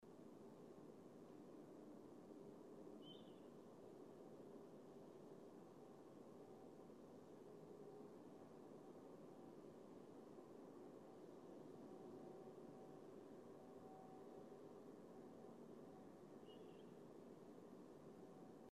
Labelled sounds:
Water Rail (Rallus aquaticus)
- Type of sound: flight call
- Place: Gent, Oost-Vlaanderen, Vlaanderen, Belgium
- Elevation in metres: 10
- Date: 2020-04-05 23:30